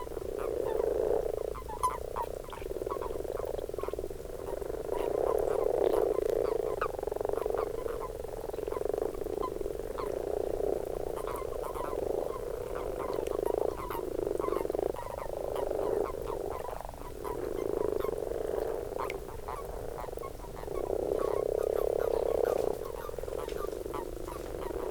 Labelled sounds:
Common Frog (Rana temporaria)
- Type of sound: advertisement call